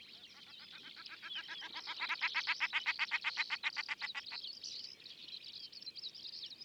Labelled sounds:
Common Shelduck (Tadorna tadorna)
- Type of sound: flight call
- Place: Campo de Belchite (near Codo), Zaragoza, Aragon, Spain
- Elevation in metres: 260
- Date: 2022-05-19 06:00